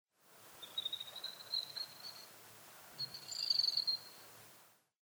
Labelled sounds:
Great Snipe (Gallinago media)
- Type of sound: call
- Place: Uppsala, Arike Fyris, Sweden
- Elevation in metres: 50
- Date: 2011-05-15 22:50
- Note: These calls were given after an intense display session, after which the bird remained silent. Same bird as on XC83237 and XC84373